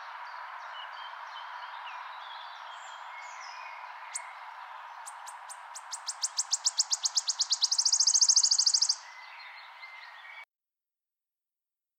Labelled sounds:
Wood Warbler (Phylloscopus sibilatrix)
- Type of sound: song